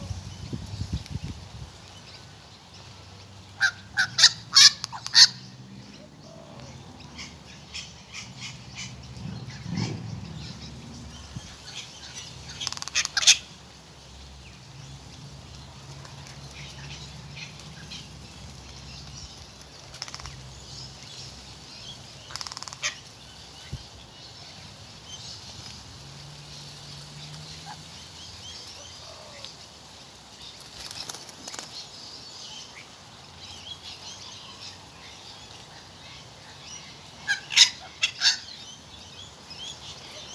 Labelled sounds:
Little Wattlebird (Anthochaera chrysoptera)
- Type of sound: song